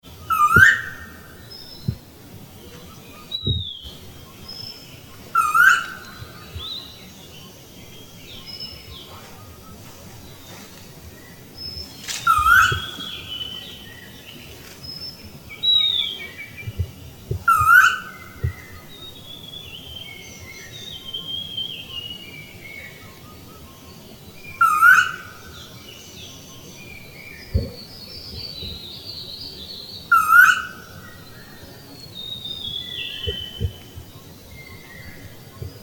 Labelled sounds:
Blue-naped Pitta (Hydrornis nipalensis)
- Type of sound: song
- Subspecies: nipalensis
- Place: Below Bompu Camp, Eaglenest at 1800 meters, India
- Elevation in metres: 1807
- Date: 2016-05-04 07:30
- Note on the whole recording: Bird was first heard calling from a roadside gully in a patch of broadleaved forest interspersed with bamboo. Later it was seen by several observers. It mostly kept close to the forest floor and under the cover of vegetation